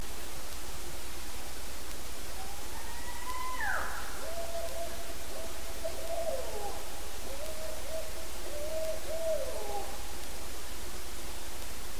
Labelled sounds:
Barred Owl (Strix varia)
- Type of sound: alarm call, scream/whistle-shriek
- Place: Minnesota (near Houston), Houston County, Minnesota, United States
- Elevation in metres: 220
- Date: 2017-10-20 01:45
- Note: Recorded on continuous audio/video recording setup for monitoring captive Great Horned Owls. Sound file is unmodified. Odom refers to this call as a "scream (alarm call)". Bob Pearson refers to this call as a whistle-shriek, and questions if it is actually an alarm call. It is given somewhat regularly in our area